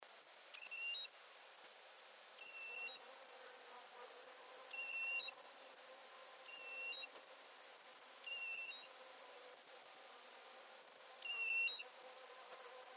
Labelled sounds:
American Golden Plover (Pluvialis dominica)
- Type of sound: call
- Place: Sushana Ridge, Alaska, United States
- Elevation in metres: 1210
- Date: 2012-06-08 08:01